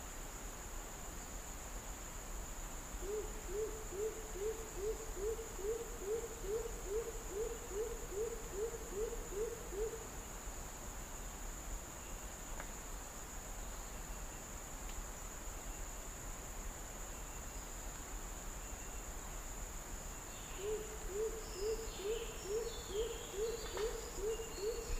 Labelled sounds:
Lemon Dove (Columba larvata)
- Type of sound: song
- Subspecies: simplex
- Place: Monte Carmo, Sao Tome
- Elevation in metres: 130
- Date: 2016-08-12 15:33
- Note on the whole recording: The Sao Tome subspecies simplex is sometimes treated as a seperate species: "Sao Tome lemon dove". There appear to be clear differences in vocalisations